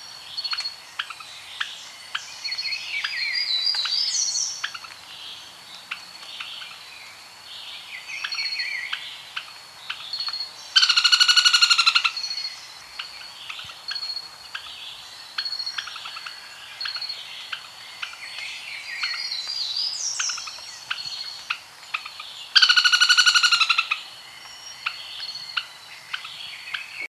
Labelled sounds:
Sepia-capped Flycatcher (Leptopogon amaurocephalus)